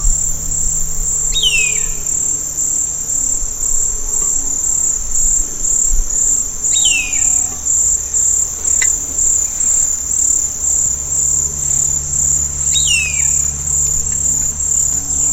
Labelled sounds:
Crane Hawk (Geranospiza caerulescens)
- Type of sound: song
- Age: adult
- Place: Bonfim, Bonfim, Roraima, Brazil
- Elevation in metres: 90
- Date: 2017-10-19 07:00